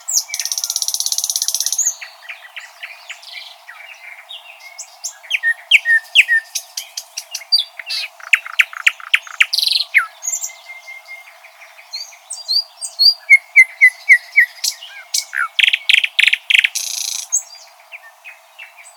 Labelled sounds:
Thrush Nightingale (Luscinia luscinia)
- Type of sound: song